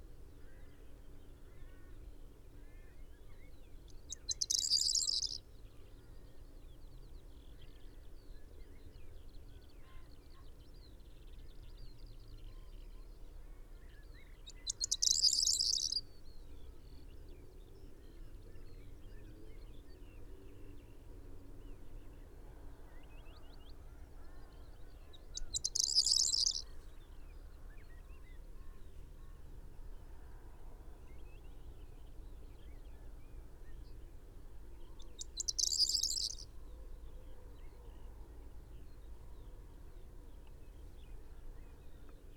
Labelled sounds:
Corn Bunting (Emberiza calandra)
- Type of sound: song